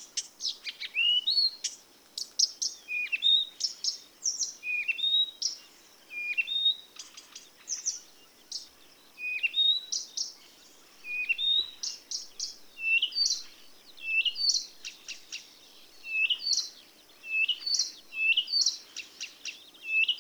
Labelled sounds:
Blyth's Reed Warbler (Acrocephalus dumetorum)